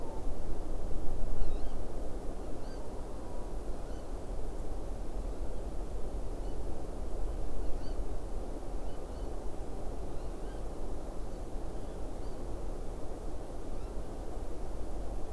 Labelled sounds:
Tawny Owl (Strix aluco)
- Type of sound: call
- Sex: female
- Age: adult
- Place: Kristinelund, Mörbylånga Municipality, Kalmar län, Sweden
- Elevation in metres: 20
- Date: 2022-05-15 02:25